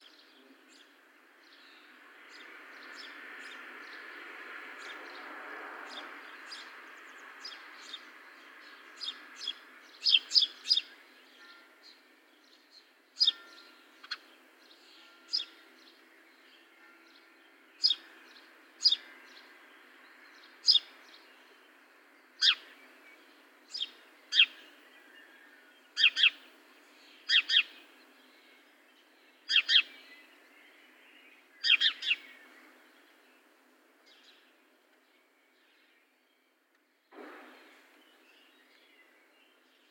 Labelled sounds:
House Sparrow (Passer domesticus)
- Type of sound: call
- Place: Bobingen / Schwettinger -in Bayern, Germany
- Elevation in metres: 516
- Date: 2021-05-13